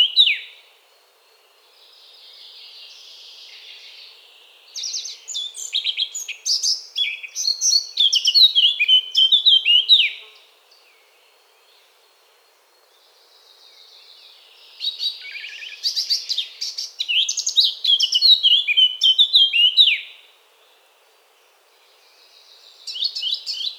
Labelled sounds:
Eurasian Blackcap (Sylvia atricapilla)
- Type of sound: song